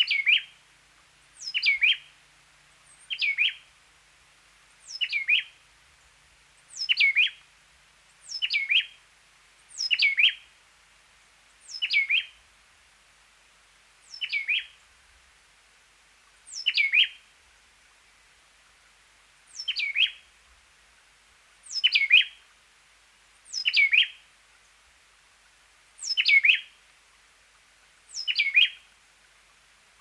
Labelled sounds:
Grey-breasted Wood Wren (Henicorhina leucophrys)
- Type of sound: song